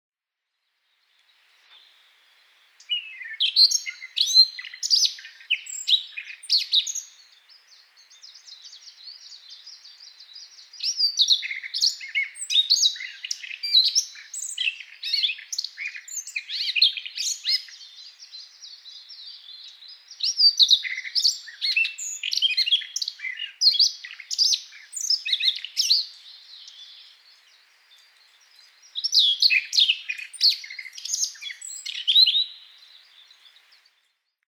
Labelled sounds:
Siberian Rubythroat (Calliope calliope)
- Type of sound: song
- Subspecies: calliope
- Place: Belaya Uba, Ridder, Kazakhstan
- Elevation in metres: 750
- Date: 2013-06-30 08:30